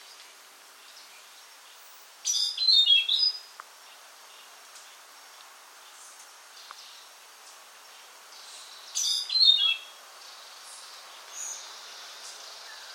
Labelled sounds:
Black-headed Nightingale-Thrush (Catharus mexicanus)
- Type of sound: song
- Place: Kakintú, Chiriqui, Panama
- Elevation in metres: 900
- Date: 2012-08-23 09:30